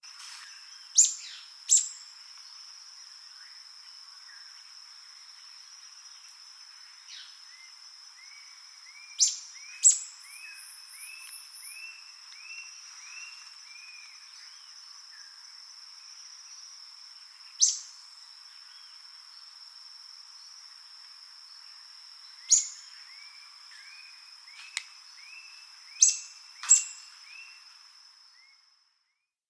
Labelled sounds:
Lesser Woodcreeper (Xiphorhynchus fuscus)
- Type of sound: call
- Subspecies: fuscus
- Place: Reserva Ecológica de Guapi Açu (REGUA), RJ, Brazil
- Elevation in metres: 30
- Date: 2015-10-04 08:30